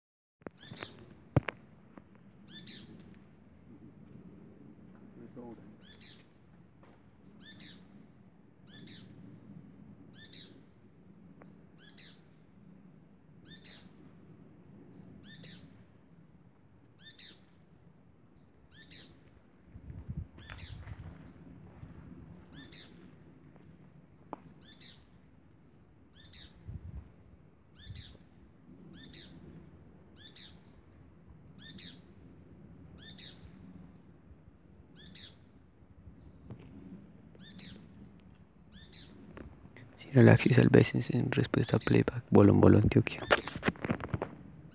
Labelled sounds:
Pale-breasted Spinetail (Synallaxis albescens)
- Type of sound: call
- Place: Bolombolo, Km 3 towards Concordia, Colombia
- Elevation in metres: 750
- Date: 2015-11-10 11:30